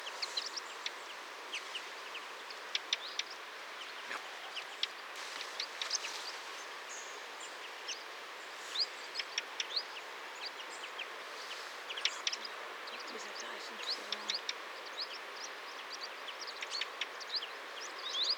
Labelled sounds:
Ring Ouzel (Turdus torquatus)
- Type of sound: "tuk" call, call
- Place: Lège-Cap-Ferret, Gironde, Nouvelle-Aquitaine, France
- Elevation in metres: 10
- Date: 2019-10-21 09:00